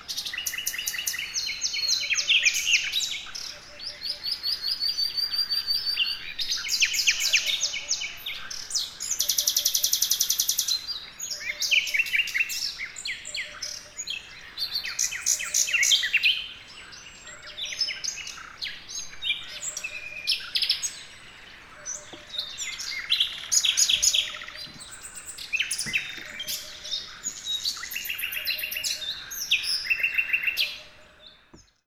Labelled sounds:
Common Nightingale (Luscinia megarhynchos)
- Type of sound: song